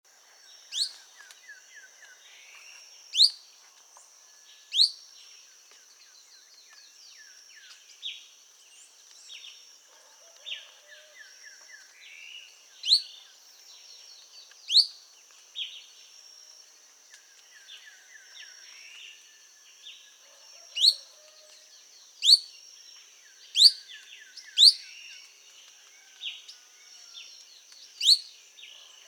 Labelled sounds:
Yellow-olive Flatbill (Tolmomyias sulphurescens)
- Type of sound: call
- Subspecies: pallescens
- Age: adult
- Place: Hamburgo, Riberalta, Beni, Bolivia
- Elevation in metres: 130
- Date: 2023-10-21 06:13
- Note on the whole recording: 3-4 m in shrubbery in forest edge, rather open area